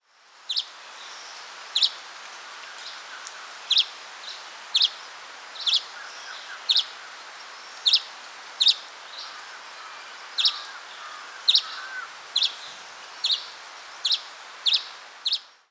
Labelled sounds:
Whistler's Warbler (Phylloscopus whistleri)
- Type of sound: call
- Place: Kosi River, Uttarakhand, India
- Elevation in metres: 600
- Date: 2017-02-11 09:15
- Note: Three birds present